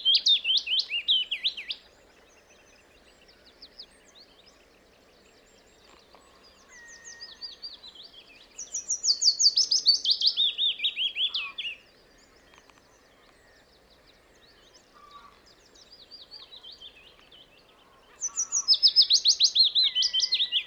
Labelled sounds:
Willow Warbler (Phylloscopus trochilus)
- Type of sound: song